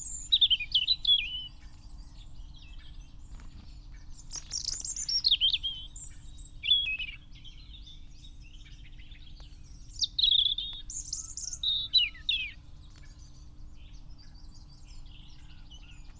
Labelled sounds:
European Robin (Erithacus rubecula)
- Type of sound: song